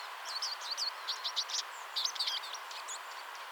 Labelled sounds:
Eurasian Siskin (Spinus spinus)
- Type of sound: call
- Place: Baikal Ringing Station, Tankhoy, Irkutsk, Russian Federation
- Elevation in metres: 440
- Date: 2018-05-17 05:36
- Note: After short rest fly away. Volume increase and high pass using Audition